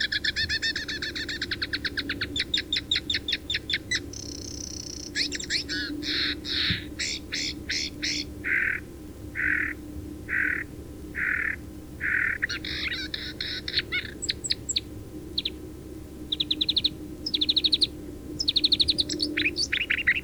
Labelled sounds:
Marsh Warbler (Acrocephalus palustris)